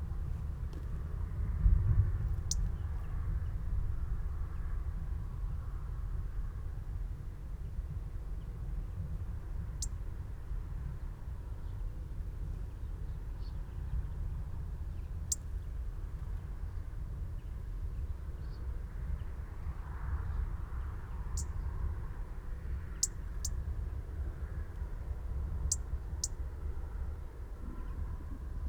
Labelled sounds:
European Robin (Erithacus rubecula)
- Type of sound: call
- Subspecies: melophilus
- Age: adult
- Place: Ryedale District (near West Lutton), North Yorkshire, England, United Kingdom
- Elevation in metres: 100
- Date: 2022-01-18 08:28
- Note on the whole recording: Robin call ... not edited ... background noise